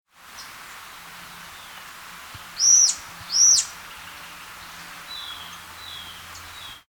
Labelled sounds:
Brown-capped Vireo (Vireo leucophrys)